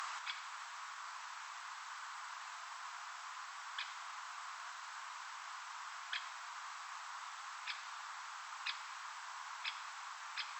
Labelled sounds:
Great Spotted Woodpecker (Dendrocopos major)
- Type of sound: call
- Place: Siebentischwald, Augsburg, Bavarian Swabia, Bavaria(katta 1), Germany
- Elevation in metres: 500
- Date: 2016-02-09 15:00